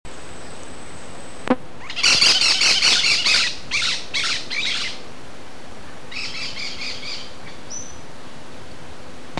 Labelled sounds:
Caatinga Parakeet (Eupsittula cactorum)
- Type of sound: call
- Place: Boa Nova, BA - dry forest, Brazil
- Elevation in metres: 760
- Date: 2008-02-11
- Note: taking flight calls from a pair